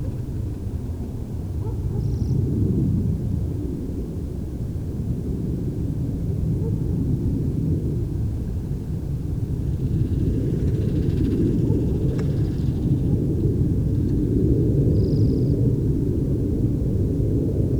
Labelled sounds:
Bohemian Waxwing (Bombycilla garrulus)
- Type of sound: aberrant, call
- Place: Township Of Cavan Monaghan (near Millbrook), Peterborough County, Ontario, Canada
- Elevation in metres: 260
- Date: 2023-01-28 19:00
- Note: Millbrook NFC station, 1 hour & 25 minutes after sunset, BOWA wintering in area, commonly calling near dawn so this bird probably calling from ground